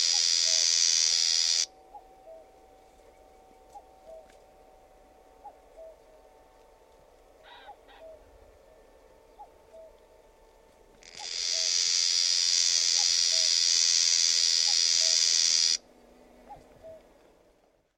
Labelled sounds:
Chinese Bush Warbler (Locustella tacsanowskia)
- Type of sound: song